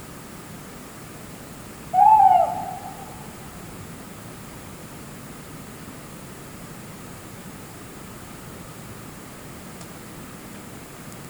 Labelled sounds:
Tawny Owl (Strix aluco)